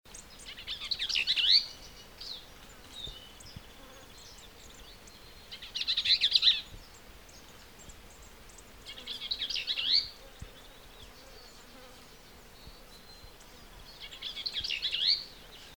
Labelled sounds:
Bell's Vireo (Vireo bellii)
- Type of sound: song
- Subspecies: pusillus
- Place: Meling Ranch, Sierra San Pedro Martir, Baja California, Mexico
- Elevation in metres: 600
- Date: 2006-05-11